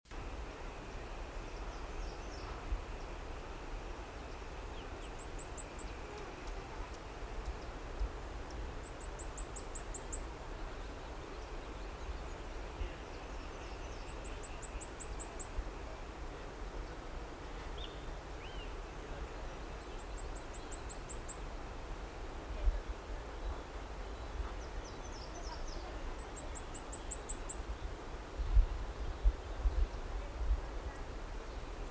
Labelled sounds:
Fawn-breasted Tanager (Pipraeidea melanonota)